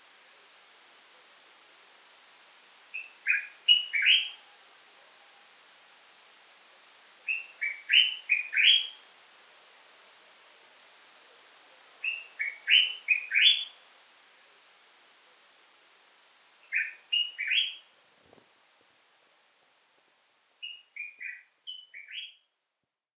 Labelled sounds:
Common Bulbul (Pycnonotus barbatus)
- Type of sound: song